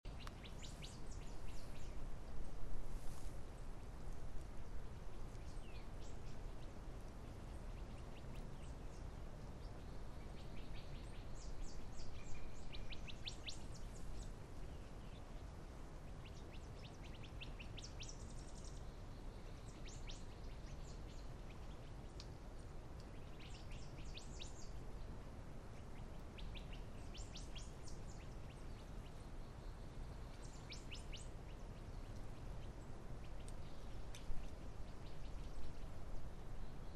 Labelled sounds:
Tit-like Dacnis (Xenodacnis parina)
- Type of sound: call
- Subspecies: petersi
- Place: Huascaran NP, E side Abra Portachuelo, Ancash dept., Peru
- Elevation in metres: 4200
- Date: 2016-08-10 08:30
- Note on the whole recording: Noisy Xenodacnis are extremely common in this region. Different individuals to XC350702, but same as XC350706